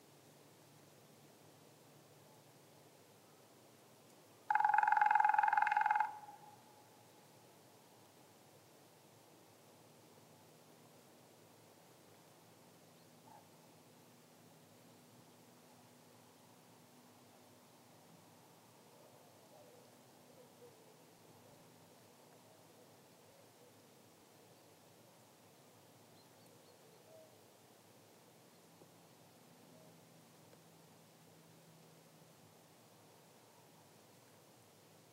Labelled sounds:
Grey-headed Woodpecker (Picus canus)
- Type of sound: drumming